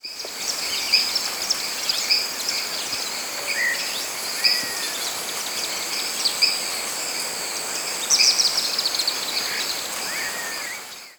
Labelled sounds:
Short-tailed Swift (Chaetura brachyura)
- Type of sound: flight call
- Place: Route de Guatemala (Kourou), French Guiana
- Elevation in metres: 10
- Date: 2020-02-21 17:30